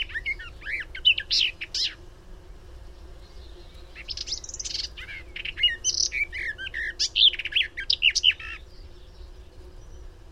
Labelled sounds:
Garden Warbler (Sylvia borin)